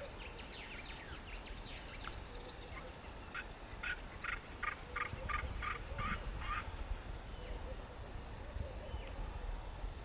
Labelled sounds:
Northern Black Korhaan (Afrotis afraoides)
- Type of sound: call